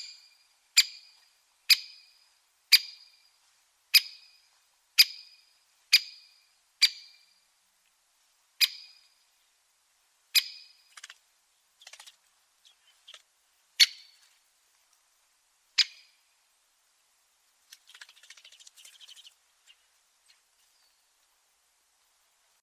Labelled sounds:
Great Spotted Woodpecker (Dendrocopos major)
- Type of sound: call